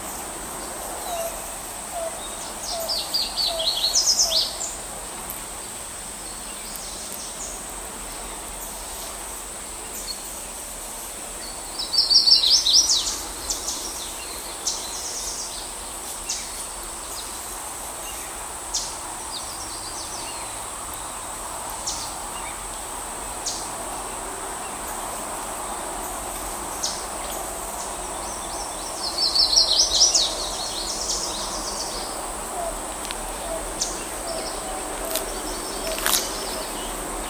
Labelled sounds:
Yellow-billed Cuckoo (Coccyzus americanus)
- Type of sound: call
- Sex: female
- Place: Hassayampa River Preserve, Wickenburg, Maricopa County, Arizona, United States
- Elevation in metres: 600
- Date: 2017-08-22 17:30
- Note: Recent research suggests the females give "coo" calls (Diane Tracy, Shannon McNeil [Southern Sierra Research Station]). Recorded with iPhone SE. Amplification, high pass filter used in Audacity. Same bird as XC461311, XC461312, XC461320, and XC461321